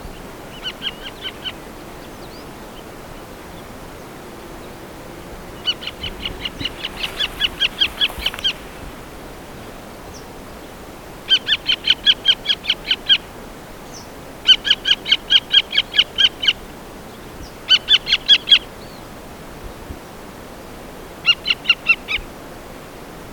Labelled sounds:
Western Marsh Harrier (Circus aeruginosus)